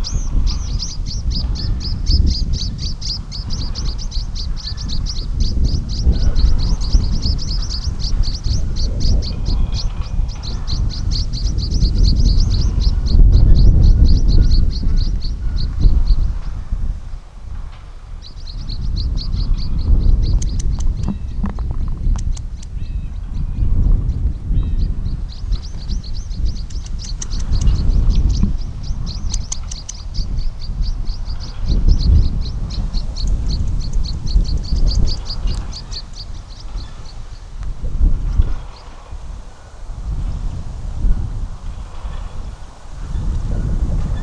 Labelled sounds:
Levaillant's Cisticola (Cisticola tinniens)
- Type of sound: call